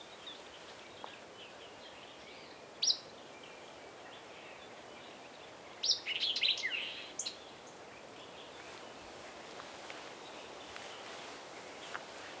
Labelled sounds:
White-eyed Vireo (Vireo griseus)
- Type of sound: call, song
- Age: adult
- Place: Santa Ana National Wildlife Refuge, Texas, United States
- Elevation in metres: 30
- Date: 2022-02-23 10:36
- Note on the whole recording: natural vocialization